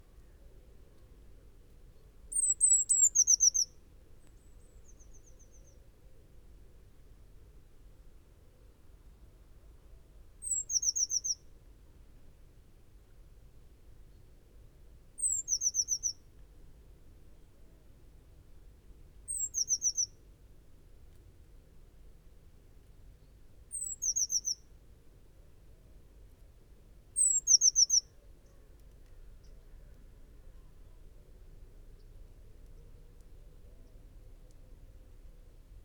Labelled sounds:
Eurasian Blue Tit (Cyanistes caeruleus)
- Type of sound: call, song
- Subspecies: obscurus
- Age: adult
- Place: Ryedale District, (near Helperthorpe), North Yorkshire, England, United Kingdom
- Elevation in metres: 80
- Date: 2021-01-24 08:49
- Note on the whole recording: Blue tit song ... call ... dpa 4060s in parabolic to MixPre3 ... not edited ... background noise